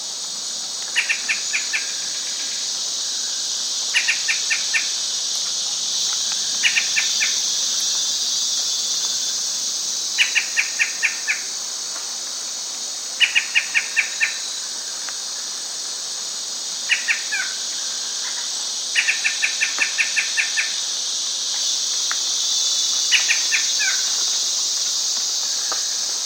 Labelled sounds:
Black-hooded Antshrike (Thamnophilus bridgesi)
- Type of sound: call